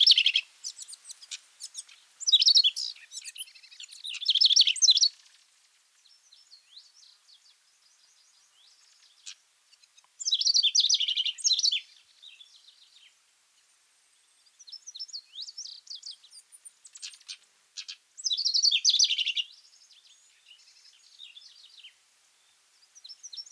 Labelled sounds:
House Wren (Troglodytes aedon)